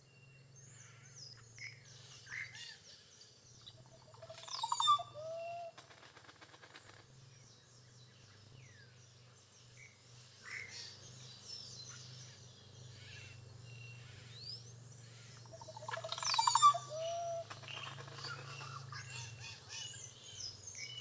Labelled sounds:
Crested Oropendola (Psarocolius decumanus)